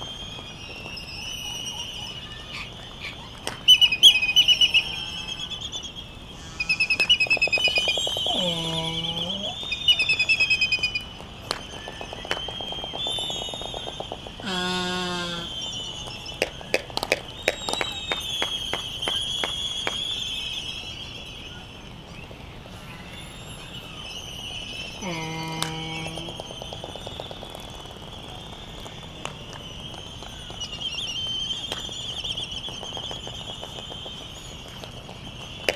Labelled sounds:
Laysan Albatross (Phoebastria immutabilis)